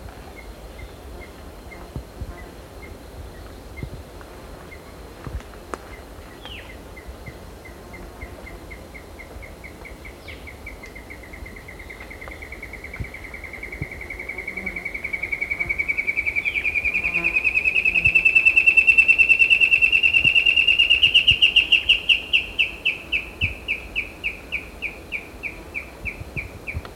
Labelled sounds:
Tyrannine Woodcreeper (Dendrocincla tyrannina)
- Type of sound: song